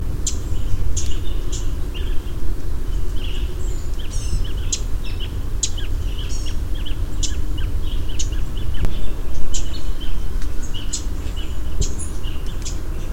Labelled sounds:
Wilson's Warbler (Cardellina pusilla)
- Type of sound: call
- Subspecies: pileolata
- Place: Botanical Garden UNAM, Mexico
- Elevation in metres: 2300
- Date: 2013-09-20 09:30
- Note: No 100% sure of the subspecies, it could be pusilla, but not chyseola